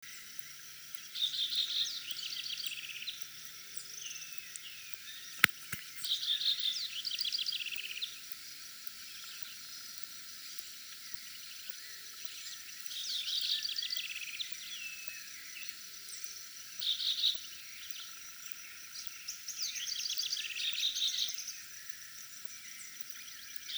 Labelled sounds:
Chestnut-bellied Euphonia (Euphonia pectoralis)
- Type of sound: song
- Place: Bertioga, São Paulo, Brazil
- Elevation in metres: 10
- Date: 2021-11-06 08:00